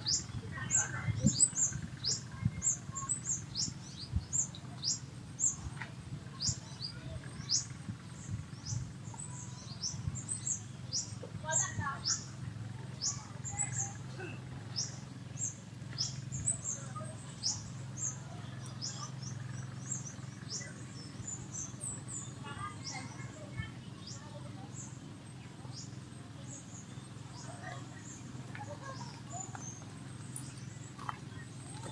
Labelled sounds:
Purple-throated Sunbird (Leptocoma sperata)
- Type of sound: call